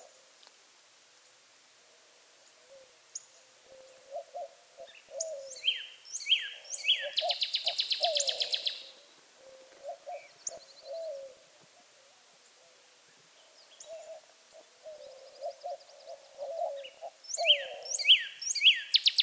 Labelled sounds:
Northern Cardinal (Cardinalis cardinalis)
- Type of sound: song